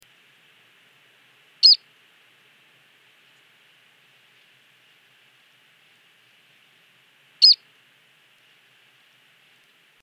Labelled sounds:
Crag Chilia (Ochetorhynchus melanurus)
- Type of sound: call
- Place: Embalse El Yeso, Chile
- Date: 2010-02-12 19:45
- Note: very heavy wind noise partially filtered out